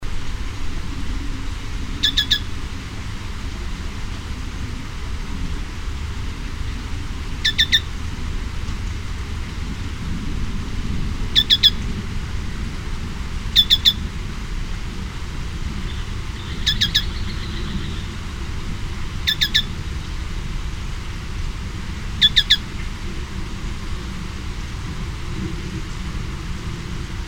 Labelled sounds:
Mouse-colored Tapaculo (Scytalopus speluncae)
- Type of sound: call
- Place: Estrada da Graciosa, Paraná state, Brazil
- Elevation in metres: 850
- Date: 2002-07-03 08:52
- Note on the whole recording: montane forest - low down in vegetation beside track